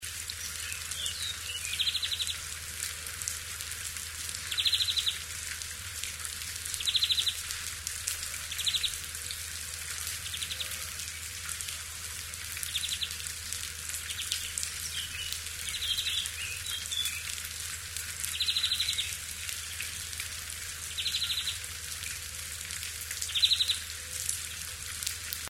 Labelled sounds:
European Greenfinch (Chloris chloris)
- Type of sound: song
- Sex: male
- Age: adult
- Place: Sassari, Provincia di Sassari, Sardegna, Italy
- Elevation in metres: 60
- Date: 2023-04-02 11:00